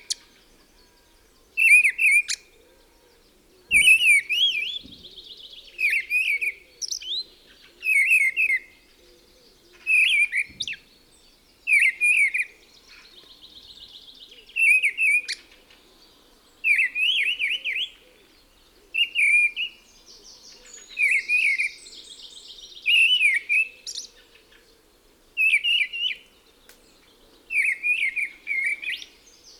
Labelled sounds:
Mistle Thrush (Turdus viscivorus)
- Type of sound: song